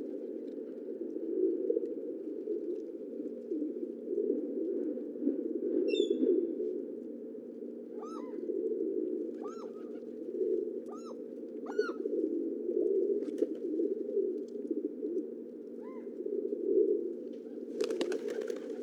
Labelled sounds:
Rock Dove (Columba livia)
- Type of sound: song